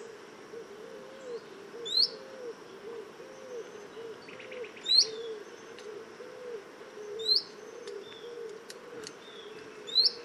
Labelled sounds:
Melanesian Whistler (Pachycephala chlorura)